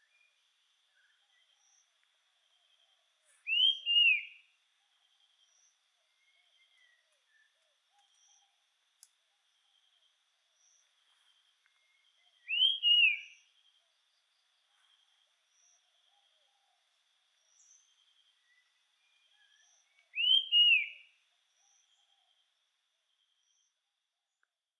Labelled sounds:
Puff-throated Babbler (Pellorneum ruficeps)
- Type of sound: song